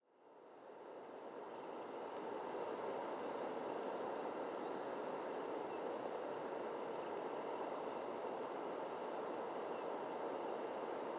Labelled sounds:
Eurasian Bullfinch (Pyrrhula pyrrhula)
- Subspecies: pyrrhula